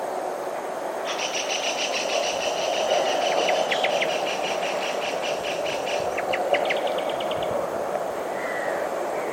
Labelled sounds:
White-throated Kingfisher (Halcyon smyrnensis)
- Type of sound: song
- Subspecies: fusca
- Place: Valvan Dam, Lonavala, India
- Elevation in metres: 600
- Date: 2011-04-07 18:55